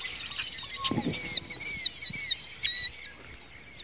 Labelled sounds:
Killdeer (Charadrius vociferus)
- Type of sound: call
- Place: Road 124, Pawnee Grasslands, Colorado, United States
- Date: 1991-06-20
- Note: several different calls